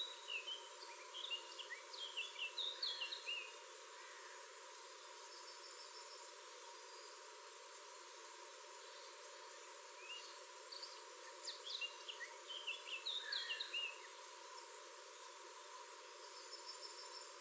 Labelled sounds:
Eurasian Blackcap (Sylvia atricapilla)
- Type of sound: song